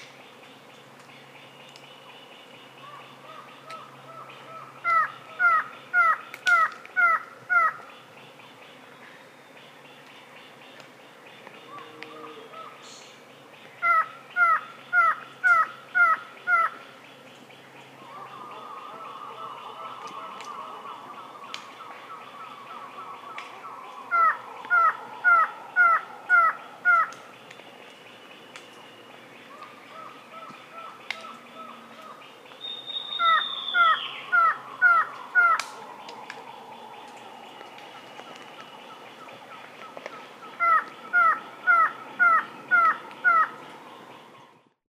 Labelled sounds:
White-shouldered Antshrike (Thamnophilus aethiops)
- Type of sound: song